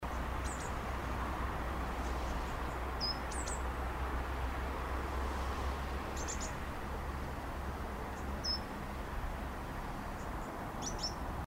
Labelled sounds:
Coal Tit (Periparus ater)
- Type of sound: song
- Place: Parque da paz (near Almada), Almada, Setúbal, Portugal
- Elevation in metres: 30
- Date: 2015-10-12 17:30